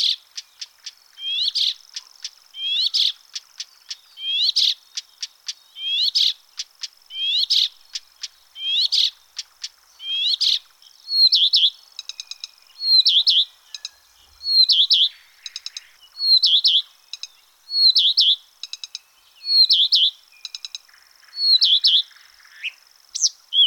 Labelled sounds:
Blyth's Reed Warbler (Acrocephalus dumetorum)